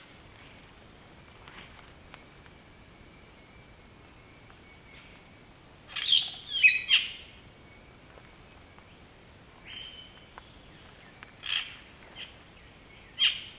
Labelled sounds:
Tooth-billed Bowerbird (Scenopoeetes dentirostris)
- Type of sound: song
- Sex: male
- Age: adult
- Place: Paluma Dam Road, Townsville City, Queensland, Australia
- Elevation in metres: 800
- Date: 2012-11-05 10:16
- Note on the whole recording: I took a photo of the bird perched on a branch. He was singing endlessly, and was recorded only about 30 minutes. My voices "freeze!" are included several times